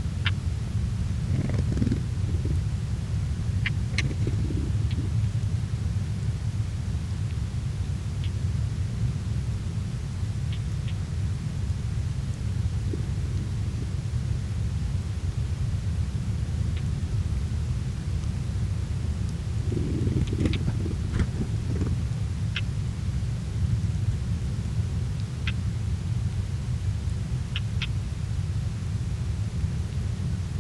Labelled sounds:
Northern Wheatear (Oenanthe oenanthe)
- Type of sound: call